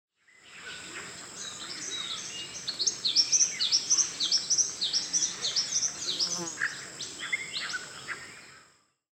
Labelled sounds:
Brown Gerygone (Gerygone mouki)
- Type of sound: song
- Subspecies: mouki
- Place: Butchers Creek, Tablelands Regional, Queensland, Australia
- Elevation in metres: 650
- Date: 2020-01-17 08:30